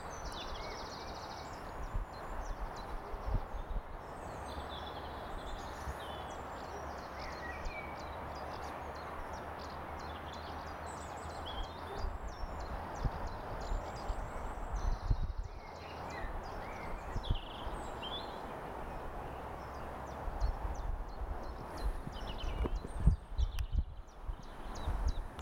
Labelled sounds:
Common House Martin (Delichon urbicum)
- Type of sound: call